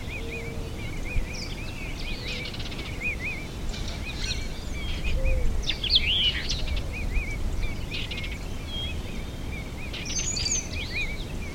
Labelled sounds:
White-eyed Vireo (Vireo griseus)
- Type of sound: song